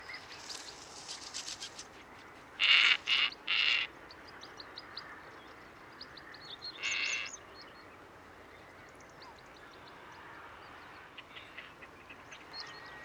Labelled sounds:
Glossy Ibis (Plegadis falcinellus)
- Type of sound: flight call
- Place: Arrondissement d'Arles (near Arles), Bouches-du-Rhone, Provence-Alpes-Côte d'Azur, France
- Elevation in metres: 0
- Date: 2023-04-10 08:30